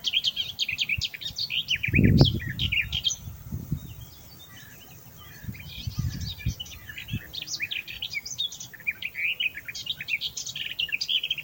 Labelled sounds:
Garden Warbler (Sylvia borin)
- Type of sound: song